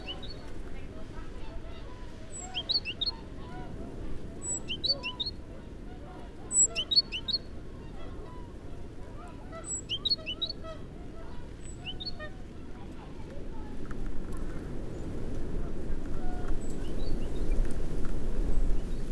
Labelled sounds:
Great Tit (Parus major)
- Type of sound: call
- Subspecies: newtoni
- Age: adult
- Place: Caerlaverock WWT, Dumfriesshire, Scotland, United Kingdom
- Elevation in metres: 10
- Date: 2022-01-29 14:51
- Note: Great tit call ... dpa 4060s in parabolic to MIxPre3 ... not edited ... background noise